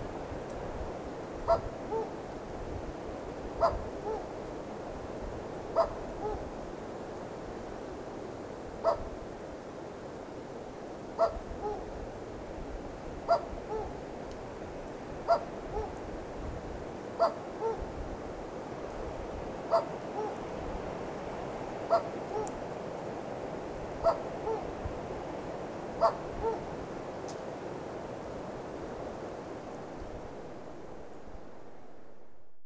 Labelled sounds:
Common Cuckoo (Cuculus canorus)
- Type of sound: song